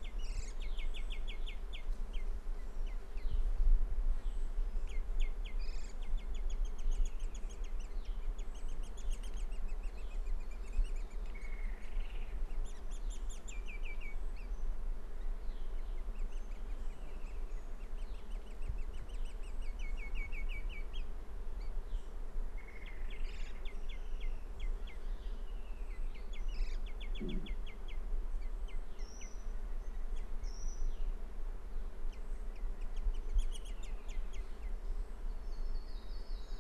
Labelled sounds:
White-winged Becard (Pachyramphus polychopterus)
- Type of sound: song